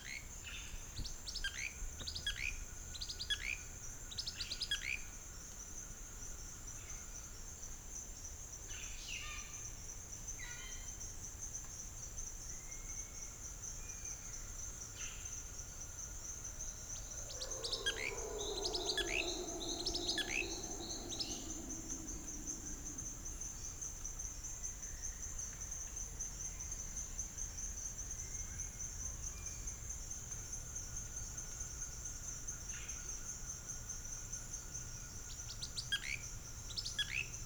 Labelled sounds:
Blue-crowned Manakin (Lepidothrix coronata)
- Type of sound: song